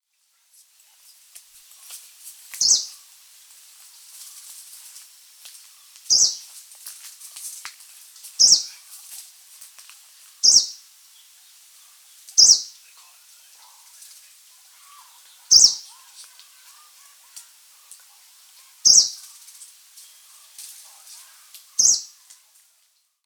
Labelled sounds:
Greenish Warbler (Phylloscopus trochiloides)
- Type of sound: call
- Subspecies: viridanus
- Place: Kannan Devan Hills, Idukki, Kerala, India
- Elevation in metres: 1800
- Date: 2015-12-07 11:00